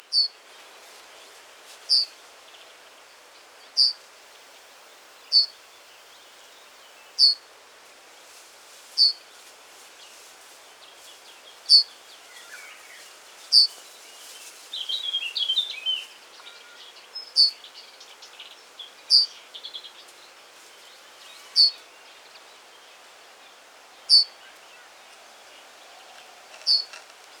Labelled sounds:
Yellowhammer (Emberiza citrinella)
- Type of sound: call
- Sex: male
- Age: adult
- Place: Alter Flugplatz in Frankfurt-Bonames (near Frankfurt am Main), Darmstadt, Hessen, Germany
- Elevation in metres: 100
- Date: 2020-06-21 15:00